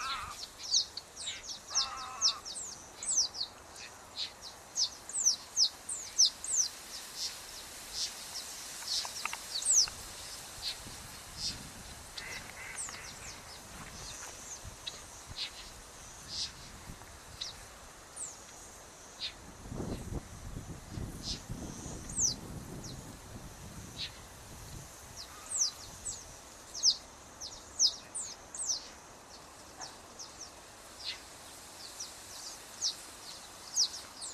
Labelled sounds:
Black-headed Weaver (Ploceus melanocephalus)
- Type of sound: call